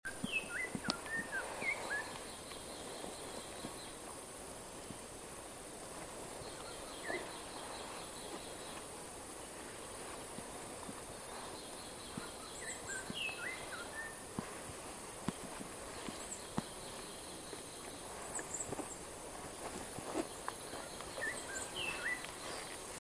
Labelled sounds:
Rwenzori Hill Babbler (Sylvia atriceps)
- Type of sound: call
- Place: Mubwindi trail, Ruhija, Bwindi Impenetrable Forest, Uganda
- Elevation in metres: 2200
- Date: 2012-06-02 10:30